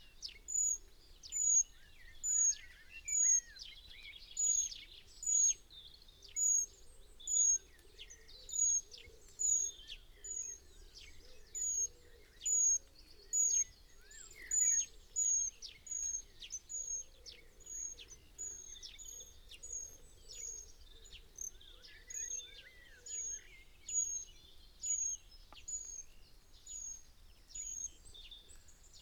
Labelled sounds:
Eurasian Treecreeper (Certhia familiaris)
- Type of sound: call